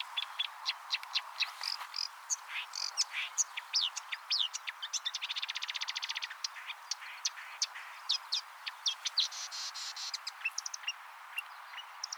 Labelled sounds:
Marsh Warbler (Acrocephalus palustris)
- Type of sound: imitation, song
- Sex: male
- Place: Col du Lautaret, France
- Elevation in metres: 2100
- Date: 2023-06-20 09:00
- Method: in the hand